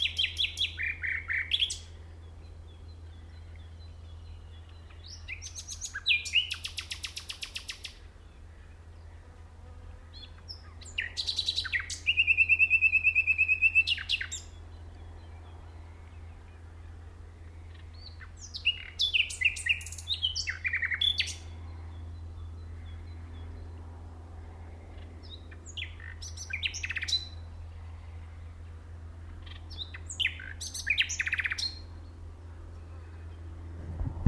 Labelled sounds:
Common Nightingale (Luscinia megarhynchos)
- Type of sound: song